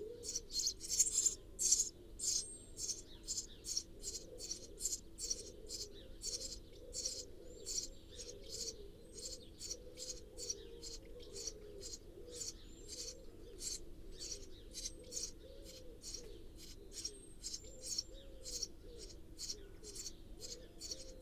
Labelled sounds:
Eurasian Tree Sparrow (Passer montanus)